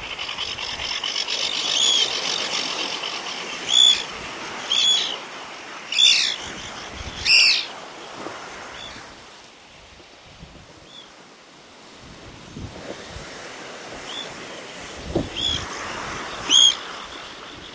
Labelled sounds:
Least Auklet (Aethia pusilla)
- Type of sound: call